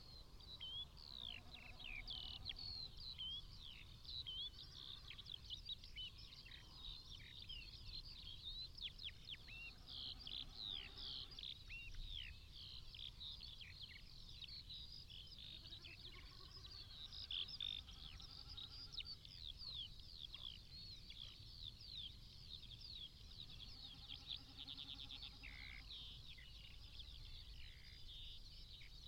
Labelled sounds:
Common Snipe (Gallinago gallinago)